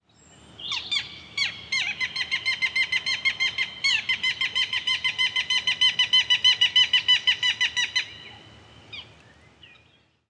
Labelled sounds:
Little Gull (Hydrocoloeus minutus)
- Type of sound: call
- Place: Norum, Robertsfors Ö, Robertsfors Municipality, Västerbottens län, Sweden
- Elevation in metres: 0
- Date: 2022-06-26 12:00